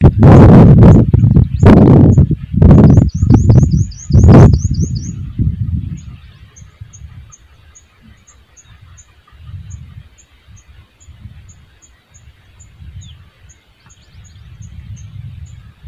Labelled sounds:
Grey Penduline Tit (Anthoscopus caroli)
- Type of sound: call, song
- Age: adult
- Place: Satao Elerai camp Amboseli Np, Kenya
- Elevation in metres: 1500
- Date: 2020-11-06 10:26
- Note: a pair foraging